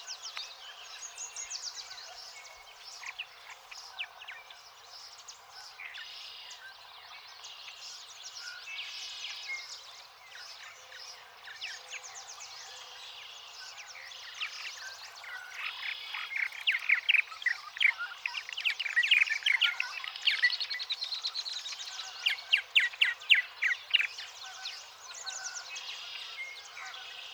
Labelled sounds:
Purple Martin (Progne subis)
- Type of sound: song